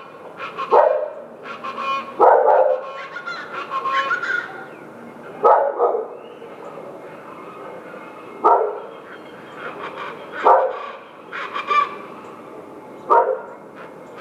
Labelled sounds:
Plain Chachalaca (Ortalis vetula)
- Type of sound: song